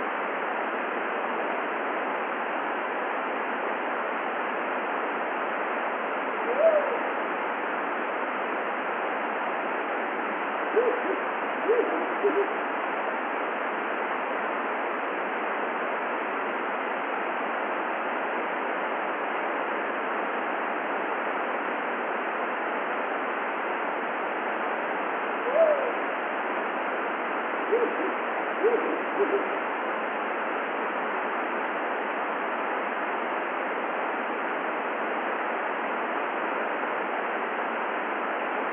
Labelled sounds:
African Wood Owl (Strix woodfordii)
- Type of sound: call